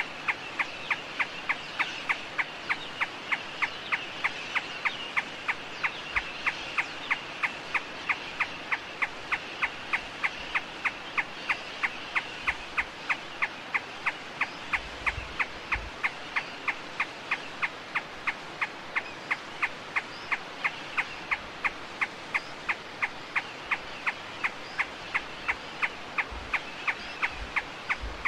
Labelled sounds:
Rufous-vented Tapaculo (Scytalopus femoralis)
- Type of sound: song